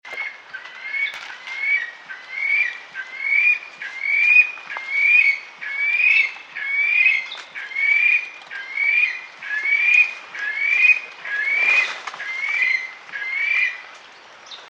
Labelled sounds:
White-throated Rail (Dryolimnas cuvieri)
- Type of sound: call
- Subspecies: cuvieri
- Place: Toamasina Province; Andasibe-Mantadia National Park, Mantadia, Madagascar
- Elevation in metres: 921
- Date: 2010-11-15 16:48